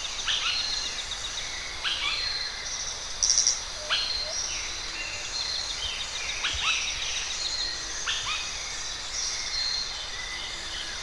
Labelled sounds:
White-eyed Foliage-gleaner (Automolus leucophthalmus)
- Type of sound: call